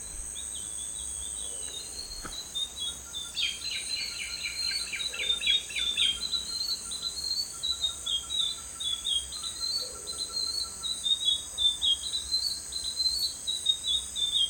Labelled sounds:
Forest Robin (Stiphrornis erythrothorax)
- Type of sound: song
- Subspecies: xanthogaster
- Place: Semuliki National Park, Uganda
- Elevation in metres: 700
- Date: 2023-07-04 16:30